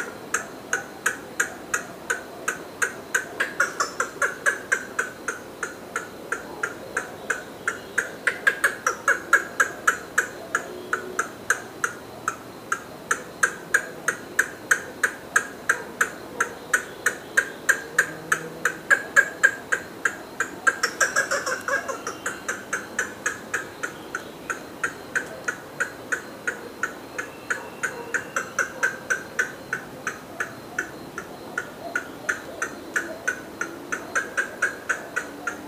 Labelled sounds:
Andean Motmot (Momotus aequatorialis)
- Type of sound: alarm call